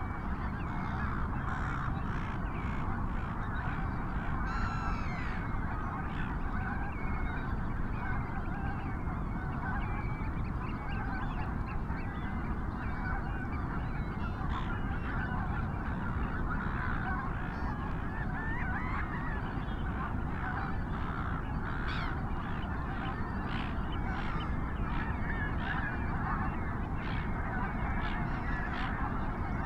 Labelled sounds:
Pink-footed Goose (Anser brachyrhynchus)